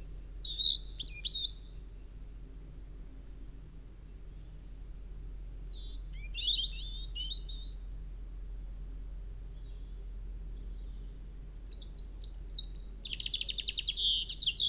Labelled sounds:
European Robin (Erithacus rubecula)
- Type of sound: song